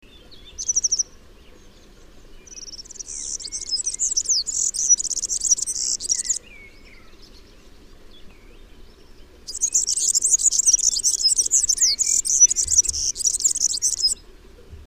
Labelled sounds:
European Serin (Serinus serinus)
- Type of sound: call, song
- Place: F65 - LAU-BALAGNAS, Le Saillet, France
- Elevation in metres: 400
- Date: 2010-06-08